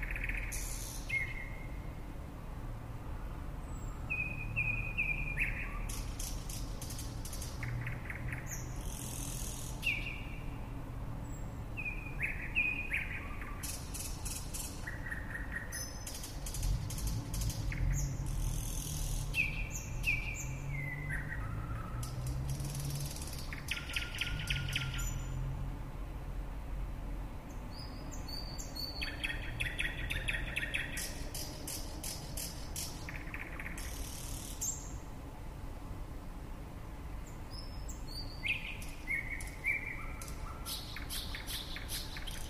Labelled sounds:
Thrush Nightingale (Luscinia luscinia)
- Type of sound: song